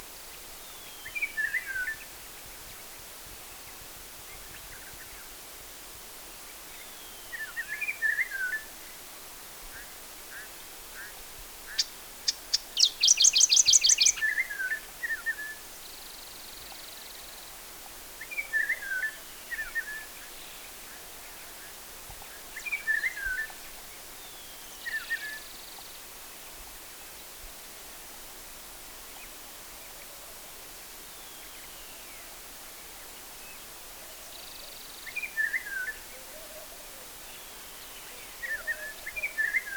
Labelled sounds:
Herero Chat (Namibornis herero)
- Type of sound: song
- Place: Spitzkoppe, Namibia
- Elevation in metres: 1100
- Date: 2018-11-01 06:00